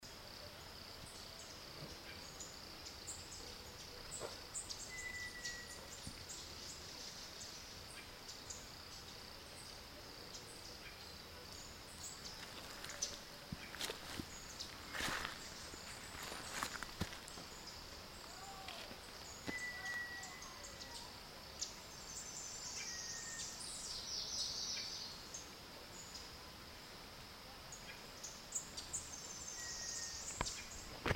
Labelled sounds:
Ocellated Quail (Cyrtonyx ocellatus)
- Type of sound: song
- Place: Parque Nacional La Muralla, Olancho, Honduras
- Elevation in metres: 900
- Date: 2015-12-20 08:00